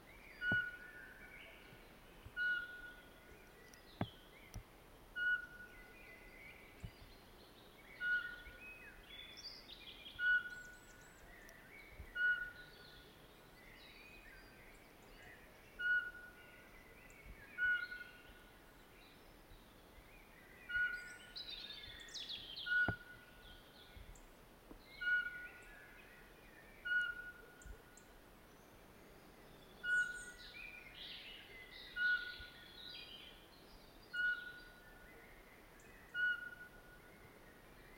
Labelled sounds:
Eurasian Pygmy Owl (Glaucidium passerinum)
- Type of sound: song
- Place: Gmina Stare Bogaczowice (near Stare Bogaczowice), Wałbrzych County, Lower Silesian Voivodeship, Poland
- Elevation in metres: 600
- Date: 2021-04-13 19:40